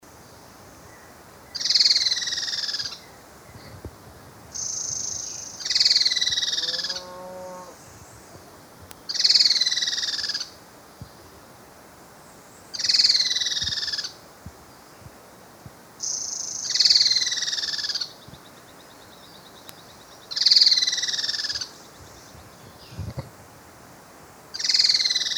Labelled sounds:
Striped Treehunter (Thripadectes holostictus)
- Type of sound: song
- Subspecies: striatidorsus
- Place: Pichincha: Aloag - Sta Domingo road, Ecuador
- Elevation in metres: 2645
- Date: 1994-02-15 07:30